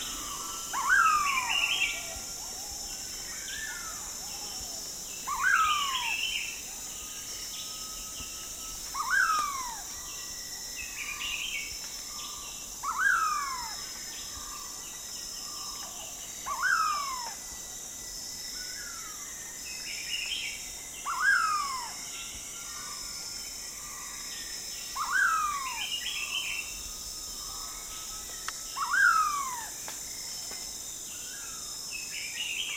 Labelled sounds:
Blue-headed Pitta (Hydrornis baudii)
- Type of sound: call, song
- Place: Sabah; Danum Valley Conservation Area, Malaysia
- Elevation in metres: 550
- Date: 2018-02-23 10:00